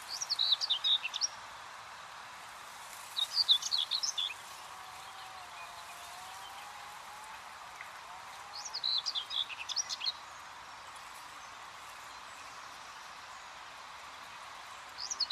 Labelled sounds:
Common Whitethroat (Curruca communis)